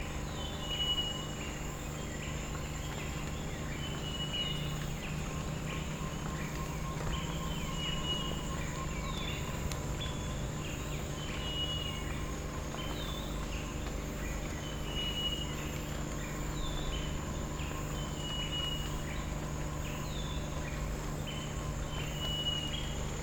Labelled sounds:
Rufous-winged Philentoma (Philentoma pyrhoptera)
- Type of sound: song
- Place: Planted Forests Zone, Wildlife Buffer, Sarawak, Malaysia
- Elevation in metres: 50
- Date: 2011-03-22 06:45